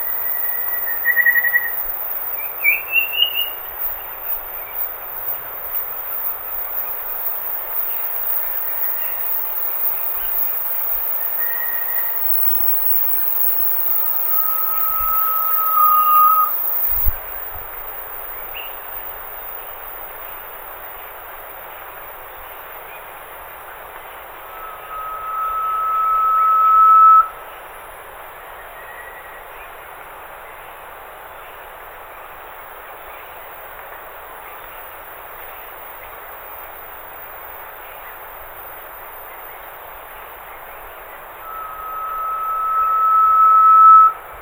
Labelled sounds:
Black-crowned Pitta (Erythropitta ussheri)
- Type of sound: song